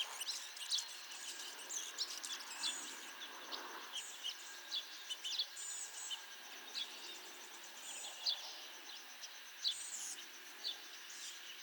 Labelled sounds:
Sparkling-tailed Woodstar (Tilmatura dupontii)
- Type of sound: subsong